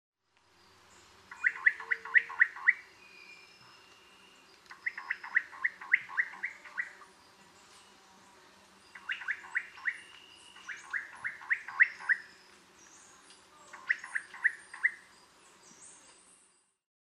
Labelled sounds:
Whiskered Wren (Pheugopedius mystacalis)
- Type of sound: call
- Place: San Antonio area, Perija, Cesar, Colombia
- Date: 2021-11-09 17:00